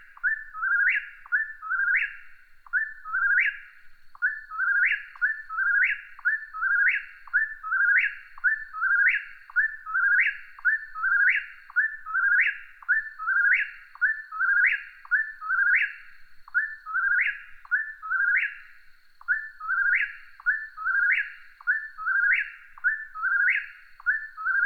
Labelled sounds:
Eastern Whip-poor-will (Antrostomus vociferus)
- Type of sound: song
- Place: Bear Hollow Mountain WMA, Franklin County, Tennessee, United States
- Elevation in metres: 537
- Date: 2008-05-17 20:43
- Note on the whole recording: After sunset, under a bright, full moon